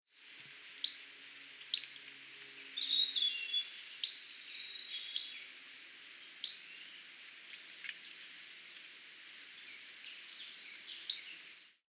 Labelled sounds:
Black-capped Flycatcher (Empidonax atriceps)
- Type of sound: call
- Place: Mirador de Quetzales, km70 Cerro de la Muerte, San José, Costa Rica
- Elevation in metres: 2750
- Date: 2010-03-17 17:30